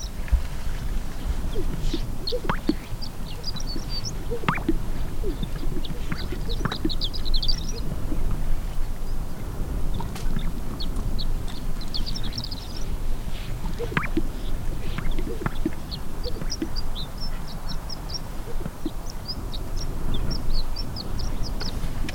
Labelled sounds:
Sage Grouse (Centrocercus urophasianus)